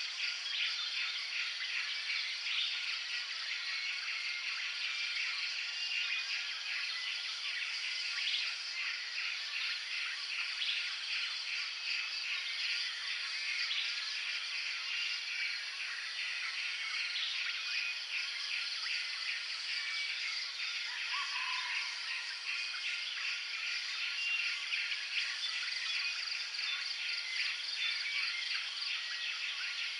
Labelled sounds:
Pin-striped Tit-Babbler (Mixornis gularis)